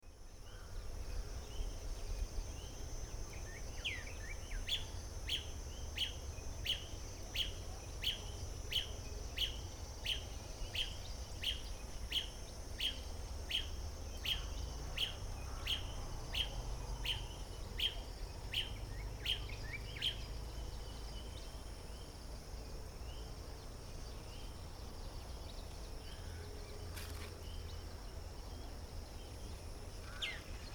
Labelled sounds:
Lesser Honeyguide (Indicator minor)
- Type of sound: song
- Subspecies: riggenbachi
- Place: Golf Club, Kigali, Rwanda
- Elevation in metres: 1400
- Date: 2009-05-10 09:45